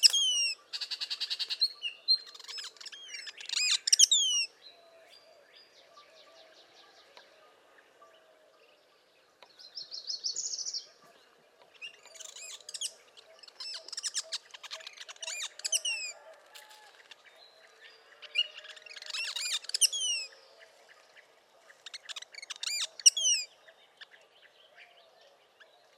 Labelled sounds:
Rose-throated Becard (Pachyramphus aglaiae)
- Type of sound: call